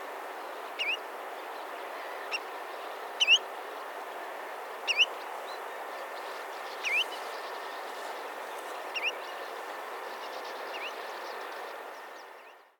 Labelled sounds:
Spotted Redshank (Tringa erythropus)
- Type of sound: flight call
- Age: juvenile
- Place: Cressier, Neuchâtel, Neuchâtel, Switzerland
- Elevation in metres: 440
- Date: 2021-08-31 10:00